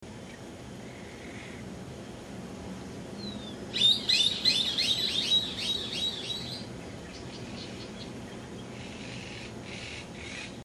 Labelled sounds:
Scimitar-billed Woodcreeper (Drymornis bridgesii)
- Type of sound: song
- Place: Minas, Uruguay
- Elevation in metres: 00
- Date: 2006-10-27 8:15